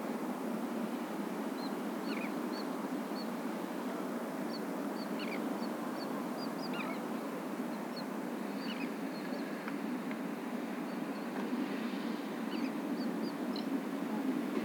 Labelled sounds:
Elegant Tern (Thalasseus elegans)
- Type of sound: call